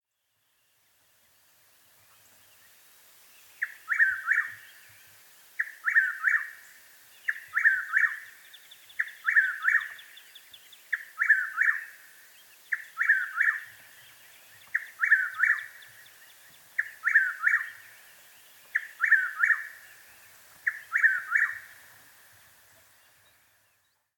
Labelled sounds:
Chuck-will's-widow (Antrostomus carolinensis)
- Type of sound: call
- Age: adult
- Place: Skidaway Island, Chatham County, GA USA, United States
- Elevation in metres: 0
- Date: 2020-06-16 06:00
- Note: I deployed an ARU in a successional field three days prior. This Chuck was very close to the unit, and it clearly picks up the weak first note of the call